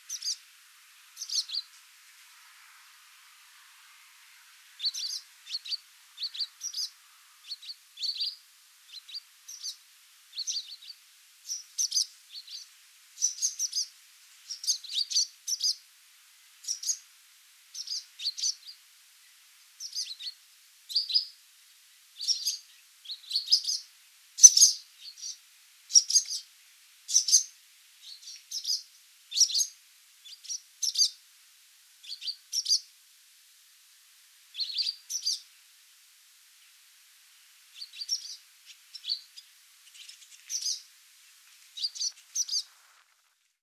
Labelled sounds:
Barn Swallow (Hirundo rustica)
- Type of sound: flight call